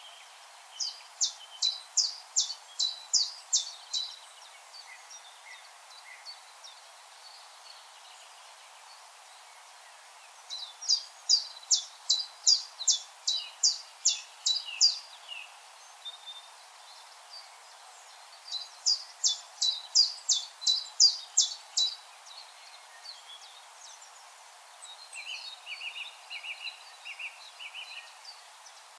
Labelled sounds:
Common Chiffchaff (Phylloscopus collybita)
- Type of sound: song